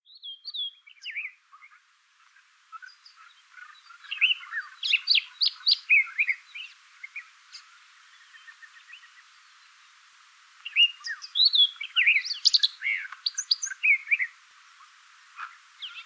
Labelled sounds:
White-throated Robin-Chat (Cossypha humeralis)
- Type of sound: song
- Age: adult
- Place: City of Matlosana, Southern DC, North West, South Africa
- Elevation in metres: 1400
- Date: 2019-11-30 05:00
- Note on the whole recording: Calling from top of tree. Two birds